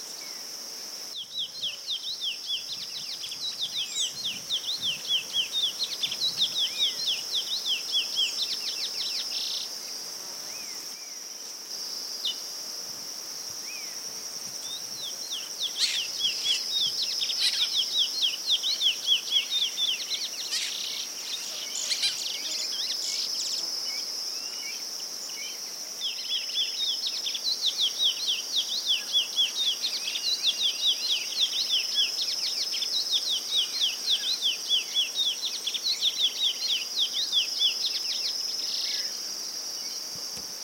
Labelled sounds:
Chestnut-bellied Seed Finch (Sporophila angolensis)
- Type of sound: song